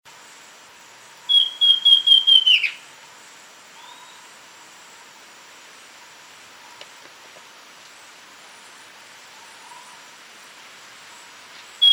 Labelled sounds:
Southern Chestnut-tailed Antbird (Sciaphylax hemimelaena)
- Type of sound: song
- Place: Rio Tapajós, Apuí, Amazonas, Brazil
- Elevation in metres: 112
- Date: 2008-03-12 16:00
- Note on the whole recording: DCB 617-12C